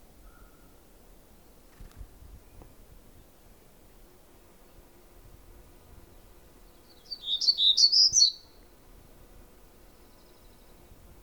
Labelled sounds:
Black-throated Grey Warbler (Setophaga nigrescens)
- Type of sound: song